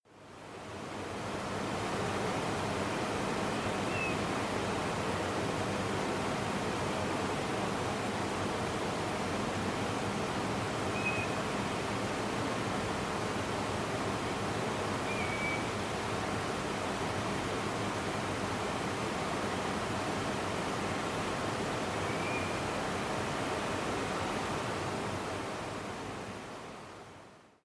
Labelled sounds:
European Golden Plover (Pluvialis apricaria)
- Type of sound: nocturnal flight call
- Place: Kisa Kulla (near Kisa), Kinda Municipality, Östergötlands län, Sweden
- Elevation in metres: 130
- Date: 2021-04-13 02:30